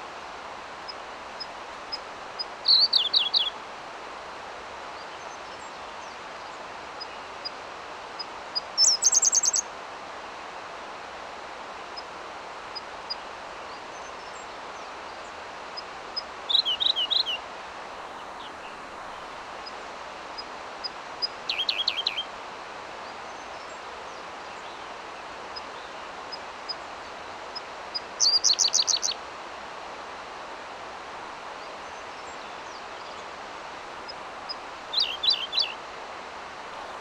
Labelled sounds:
Siberian Blue Robin (Larvivora cyane)
- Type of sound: song